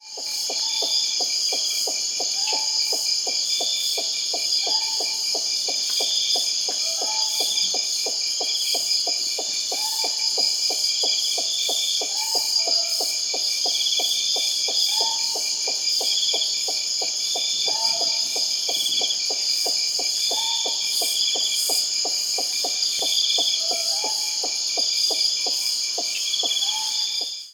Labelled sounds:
Sumba Boobook (Ninox rudolfi)
- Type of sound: song
- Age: adult
- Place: Sumba - forest patch km 51, Indonesia
- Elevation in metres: 650
- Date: 2016-04-22 08:00